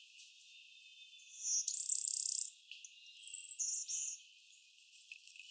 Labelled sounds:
Golden-winged Warbler (Vermivora chrysoptera)
- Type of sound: song
- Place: Prairie Oaks Metro Park, United States
- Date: 2011-05-09 11:17
- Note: Alternate song and regular song immediately following, visually confirmed as a full gwwa (filtered noise)